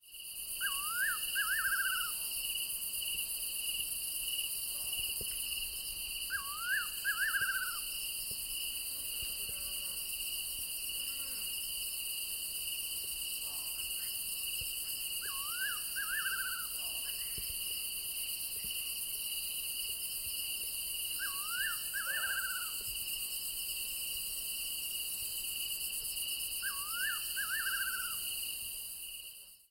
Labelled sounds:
Fiery-necked Nightjar (Caprimulgus pectoralis)
- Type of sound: song
- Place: Satara Camp, Kruger National Park (near Kruger Park), Ehlanzeni, Mpumalanga, South Africa
- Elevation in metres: 280
- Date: 2017-04-02 05:00
- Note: Calling from bushveld/grassland edge on edge of camp well before dawn